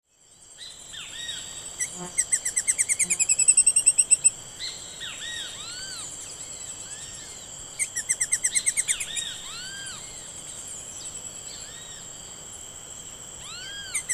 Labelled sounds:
Green-tailed Goldenthroat (Polytmus theresiae)
- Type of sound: song
- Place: Kourou, barrage de Petit-Saut (usine), French Guiana
- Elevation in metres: 50
- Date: 2011-08-31
- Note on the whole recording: recorded before dusk